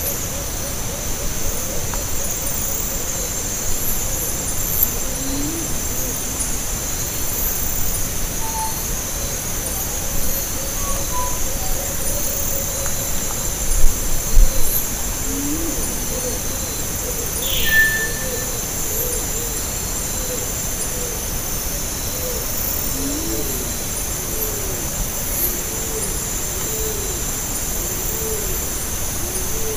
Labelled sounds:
Chestnut-bellied Imperial Pigeon (Ducula brenchleyi)
- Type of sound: song